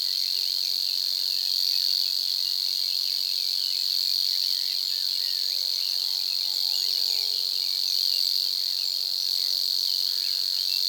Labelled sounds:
Savi's Warbler (Locustella luscinioides)